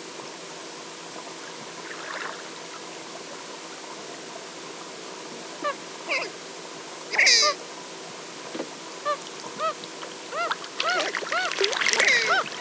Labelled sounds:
Red-breasted Merganser (Mergus serrator)
- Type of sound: song